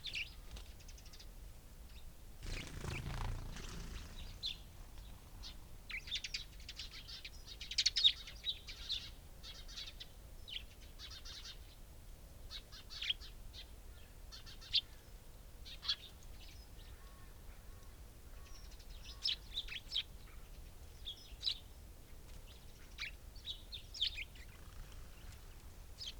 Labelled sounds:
Eurasian Tree Sparrow (Passer montanus)
- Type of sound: call